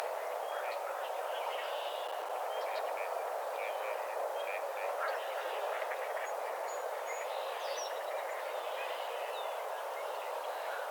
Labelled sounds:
Gadwall (Mareca strepera)
- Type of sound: call
- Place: Kearny, Bergen County, New Jersey, United States
- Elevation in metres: 0
- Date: 2021-04-16 07:00